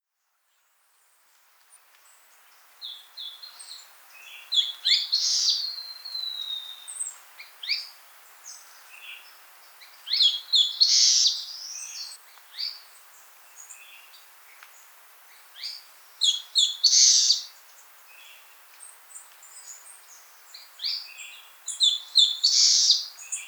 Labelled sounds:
Streak-headed Antbird (Drymophila striaticeps)
- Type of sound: song
- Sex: male
- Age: adult
- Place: Reserva Rio Blanco, Manizales, Colombia
- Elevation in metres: 2600
- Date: 2022-07-06 10:27